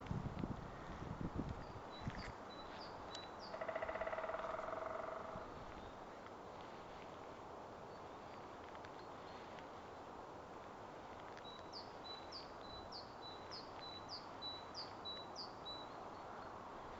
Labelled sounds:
Great Tit (Parus major)
- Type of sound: song
- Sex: male
- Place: Russian Federation Cheboksary, gorod Cheboksary, Chuvashia, Russian Federation
- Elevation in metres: 180
- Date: 2013-03-23 10:00